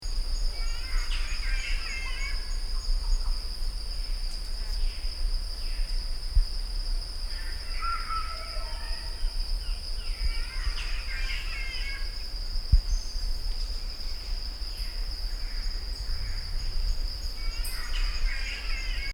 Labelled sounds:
Black-eared Catbird (Ailuroedus melanotis)
- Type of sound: call
- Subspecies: joanae
- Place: Iron Range National Park, QLD, Australia
- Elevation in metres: 100